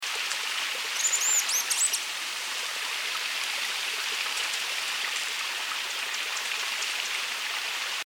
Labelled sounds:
Rainbow-bearded Thornbill (Chalcostigma herrani)
- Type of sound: call
- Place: Cerro Toledo, Podocarpus NP, Loja, Ecuador
- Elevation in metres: 3100
- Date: 2018-03-29